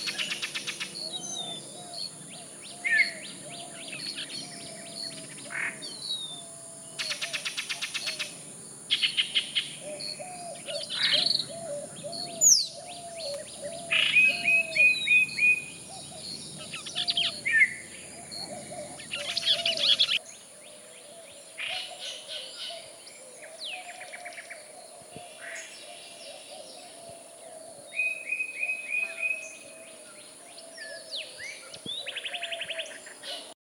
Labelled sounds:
Yellow-breasted Chat (Icteria virens)
- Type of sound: song